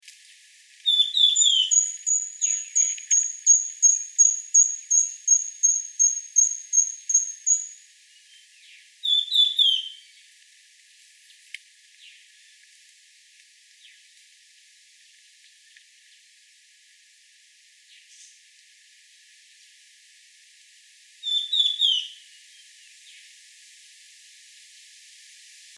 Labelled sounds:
Speckled Piculet (Picumnus innominatus)
- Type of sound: song
- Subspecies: chinensis
- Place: Daqing Valley, Hangzhou Shi, Zhejiang Sheng, China
- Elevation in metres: 110
- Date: 2013-06-10 08:00